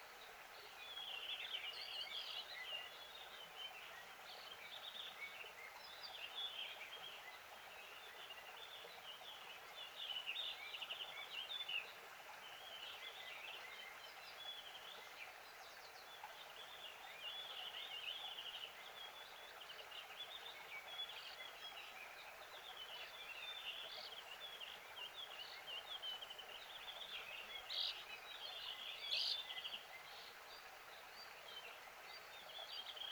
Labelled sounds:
Blue Rock Thrush (Monticola solitarius)